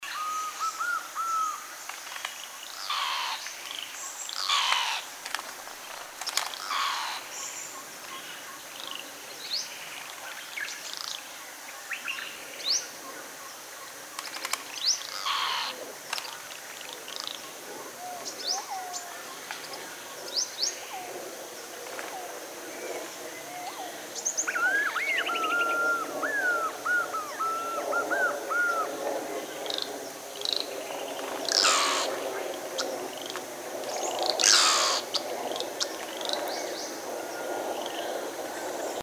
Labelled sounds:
Ashy-headed Green Pigeon (Treron phayrei)
- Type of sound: call, song
- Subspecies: phayrei
- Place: Cát Tiên National Park, Tân Phú, Dong Nai, Vietnam
- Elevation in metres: 140
- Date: 2014-03-14 07:49